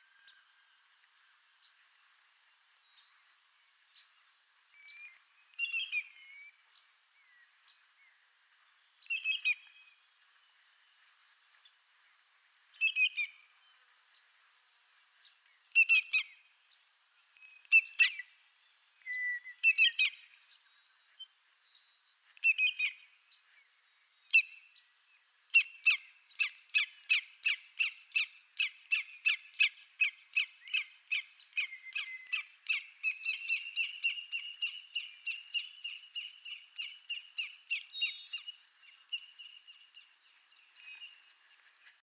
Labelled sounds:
Greater Yellowlegs (Tringa melanoleuca)
- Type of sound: call